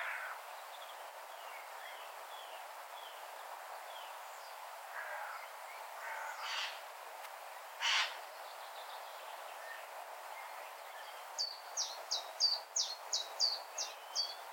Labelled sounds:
Common Chiffchaff (Phylloscopus collybita)
- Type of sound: song